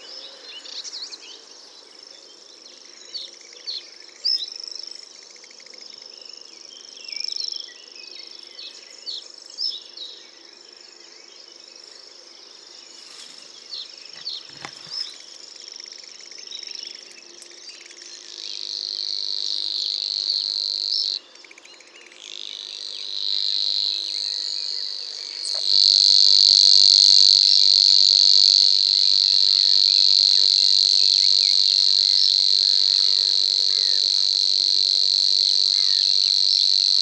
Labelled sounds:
Savi's Warbler (Locustella luscinioides)